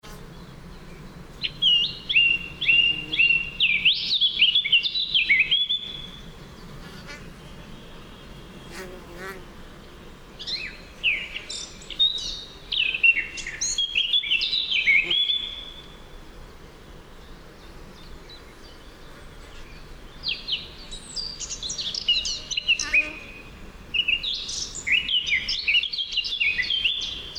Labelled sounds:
Eurasian Blackcap (Sylvia atricapilla)
- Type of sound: song
- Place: Munich (near Neuried), Upper Bavaria, Bavaria, Germany
- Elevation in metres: 550
- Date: 2013-07-20 11:00
- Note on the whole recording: imitates songthrush. Same Ind. as in XC172874